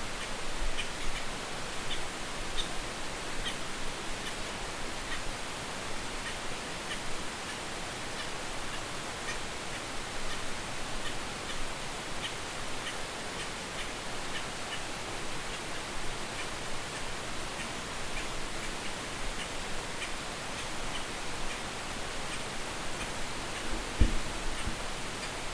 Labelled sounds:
Red-bellied Grackle (Hypopyrrhus pyrohypogaster)
- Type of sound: call
- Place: La Estrella, Antioquia, Colombia
- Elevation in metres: 2100
- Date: 2017-07-05 16:00
- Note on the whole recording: Same flock as XC46569, but in a different location in the forest in this case near to the edge foraging on fruiting trees on canopy. Recording distance was 30 meters, cut was amplified